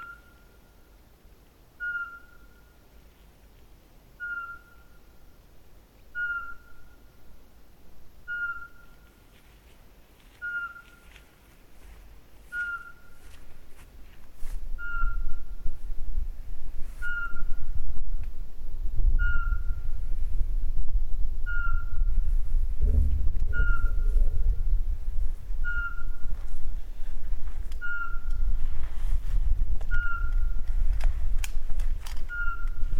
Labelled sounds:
Eurasian Pygmy Owl (Glaucidium passerinum)